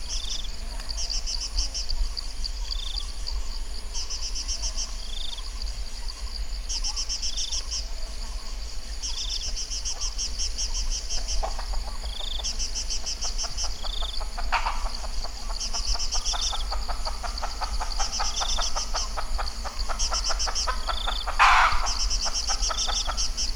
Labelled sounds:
Red Junglefowl (Gallus gallus)